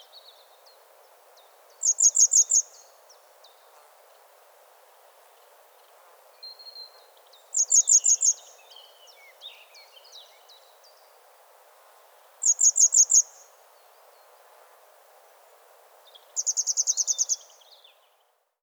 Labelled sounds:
Grey Wagtail (Motacilla cinerea)
- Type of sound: song